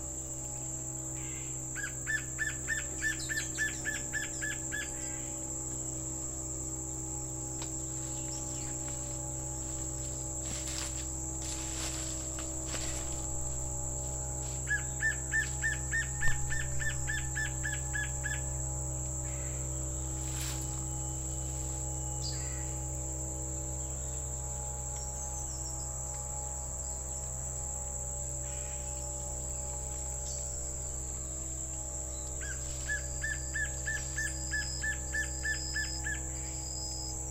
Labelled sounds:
Black-crested Antshrike (Sakesphorus canadensis)
- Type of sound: song